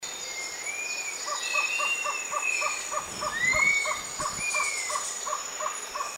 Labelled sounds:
Rufous Mourner (Rhytipterna holerythra)
- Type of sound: song
- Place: Bosque del Rio Tigre Lodge, Osa Peninsula, Costa Rica
- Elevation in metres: 130
- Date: 2014-01-22 09:30